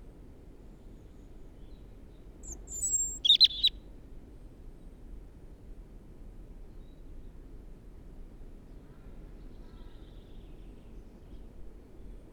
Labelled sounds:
European Robin (Erithacus rubecula)
- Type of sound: song